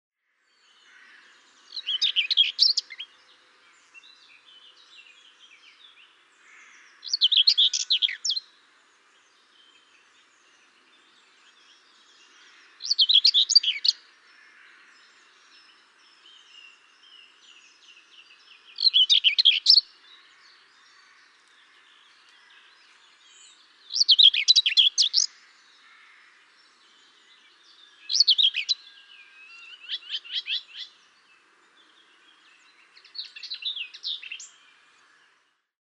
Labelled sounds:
Common Whitethroat (Curruca communis)
- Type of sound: call, song
- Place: Boortmeerbeek, Vlaams-Brabant, Vlaanderen, Belgium
- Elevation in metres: 30
- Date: 2018-05-27 07:15